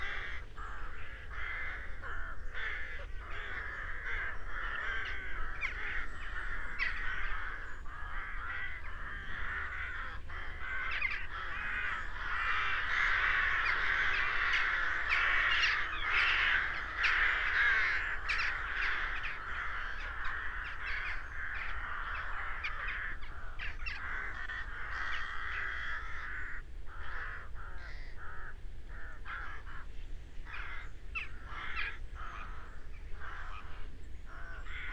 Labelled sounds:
Rook (Corvus frugilegus)
- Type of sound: call, flight call
- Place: Ryedale District (near West Lutton), North Yorkshire, England, United Kingdom
- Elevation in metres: 90
- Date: 2016-12-18 08:18